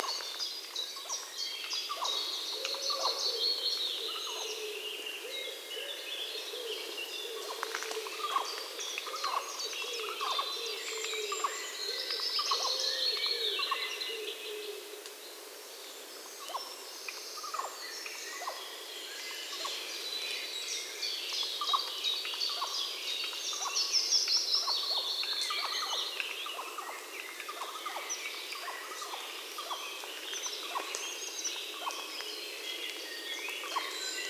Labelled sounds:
Eurasian Jay (Garrulus glandarius)
- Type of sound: call
- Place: La Boissière-École, Yvelines, Île-de-France, France
- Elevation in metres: 180
- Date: 2013-05-20 08:00
- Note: 'spring' calls. Low filtered